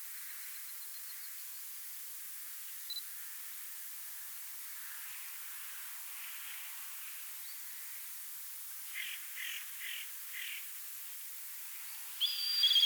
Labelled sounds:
Black Kite (Milvus migrans)